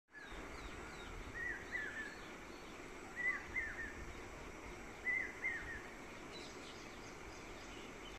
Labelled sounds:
Common Hawk-Cuckoo (Hierococcyx varius)
- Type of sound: song
- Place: ahmedabad gujarat india, India
- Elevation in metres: 10
- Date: 2019-06-24 06:30